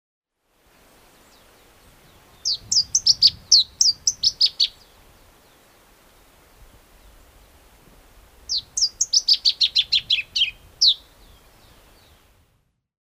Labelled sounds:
Masked Yellowthroat (Geothlypis aequinoctialis)
- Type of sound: song
- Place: Mucugê, Bahia., Brazil
- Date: 2006-09-19 8:18